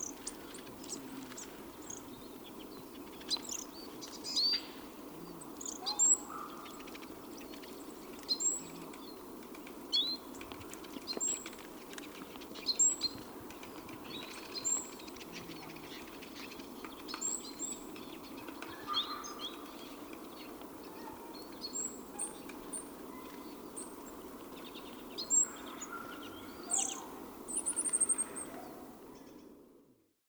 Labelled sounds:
Goldcrest (Regulus regulus)